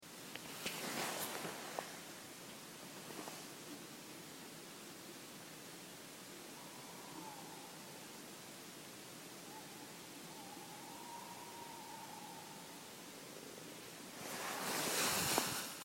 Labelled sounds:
Tawny Owl (Strix aluco)
- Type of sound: song
- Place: Nordmaling Municipality, Västerbottens län, Sweden
- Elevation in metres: 10
- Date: 2019-03-25 21:50